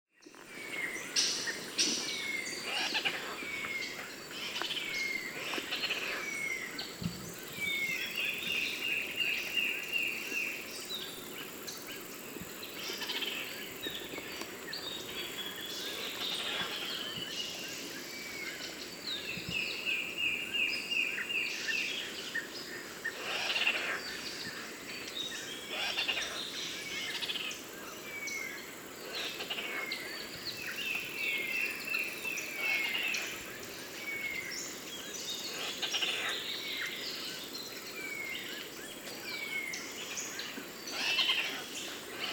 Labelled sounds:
Squirrel Cuckoo (Piaya cayana)